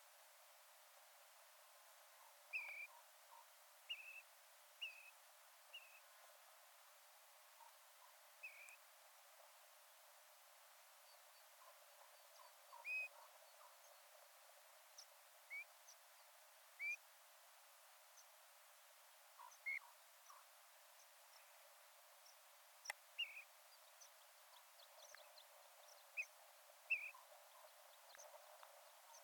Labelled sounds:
Eurasian Dotterel (Charadrius morinellus)
- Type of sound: alarm call